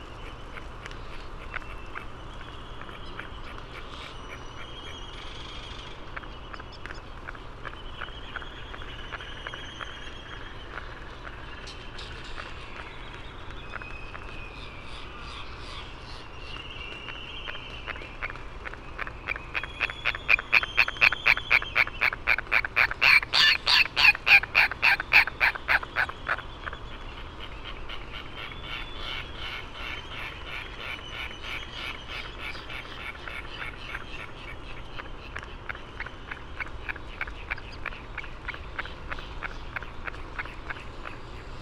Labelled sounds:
White Tern (Gygis alba)
- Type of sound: call